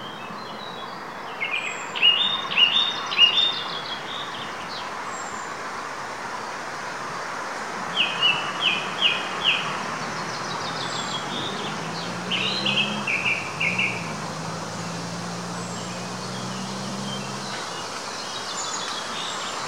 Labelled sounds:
Song Thrush (Turdus philomelos)
- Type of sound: song